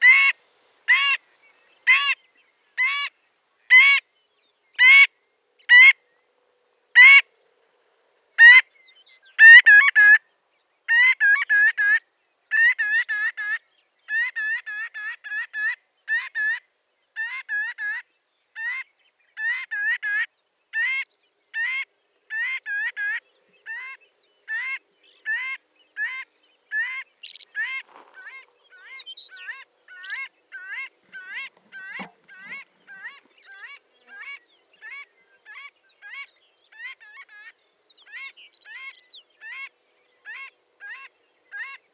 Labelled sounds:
Marbled Godwit (Limosa fedoa)
- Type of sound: call